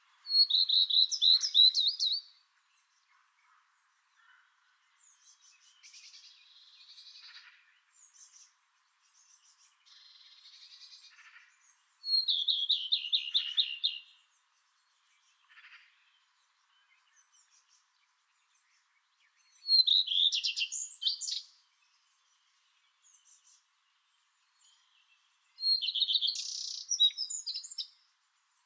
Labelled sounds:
Common Redstart (Phoenicurus phoenicurus)
- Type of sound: song
- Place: Reutlingen, Tübingen, Baden-Württemberg, Germany
- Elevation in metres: 380
- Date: 2022-05-28 07:22